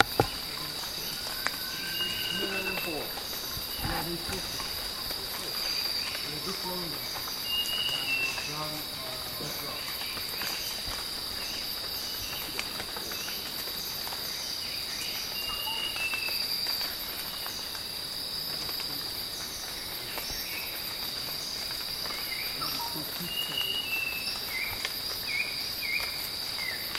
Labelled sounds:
Grey-throated Tit-Flycatcher (Myioparus griseigularis)
- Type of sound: song
- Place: Buhoma, Bwindi Impenetrable Forest, Uganda
- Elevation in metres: 1500
- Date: 2013-02-20 00:00